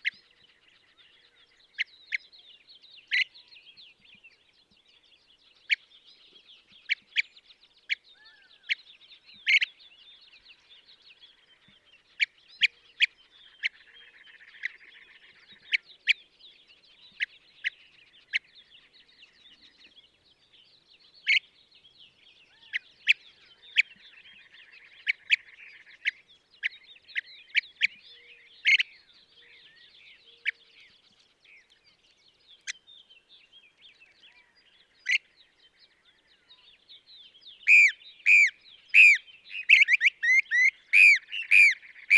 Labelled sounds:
Brown-crested Flycatcher (Myiarchus tyrannulus)
- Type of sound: call